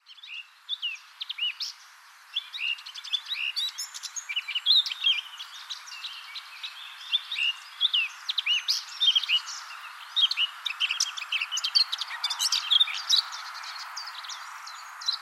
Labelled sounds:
Eurasian Blackcap (Sylvia atricapilla)
- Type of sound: song
- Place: Fenken Ravensburg, Baden-Wurttemberg, Germany
- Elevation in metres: 600
- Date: 2015-04-22 06:30